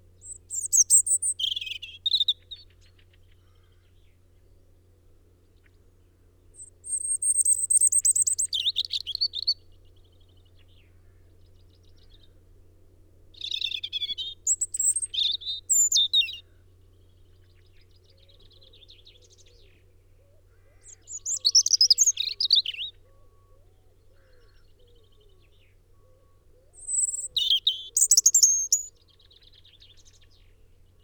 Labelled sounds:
European Robin (Erithacus rubecula)
- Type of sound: song